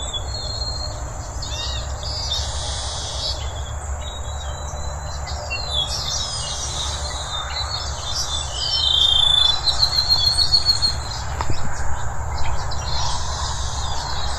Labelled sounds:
Yellow-hooded Blackbird (Chrysomus icterocephalus)